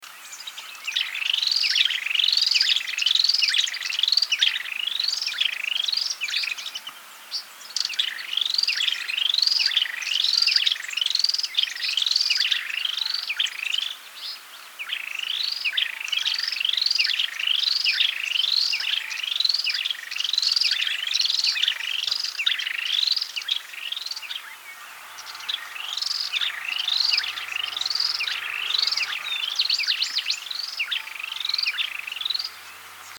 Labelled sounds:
Hunter's Cisticola (Cisticola hunteri)
- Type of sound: song
- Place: Ngorongoro crater rim, picnic site, Arusha Region, Tanzania
- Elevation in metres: 2300
- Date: 2017-11-05 07:15